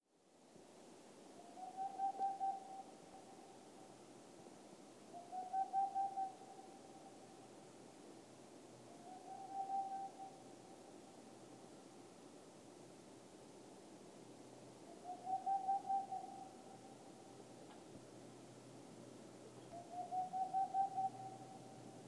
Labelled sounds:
Boreal Owl (Aegolius funereus)
- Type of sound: song
- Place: Holmnäs, Umeå, Västerbottens län, Sweden
- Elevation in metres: 70
- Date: 2017-03-12 22:00
- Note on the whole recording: Calling birds with different tempo